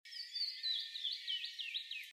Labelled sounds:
Canyon Wren (Catherpes mexicanus)
- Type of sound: song
- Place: Cuitzeo del Porvenir, Cuitzeo, Michoacán, Mexico
- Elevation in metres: 1900
- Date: 2018-03-12 09:00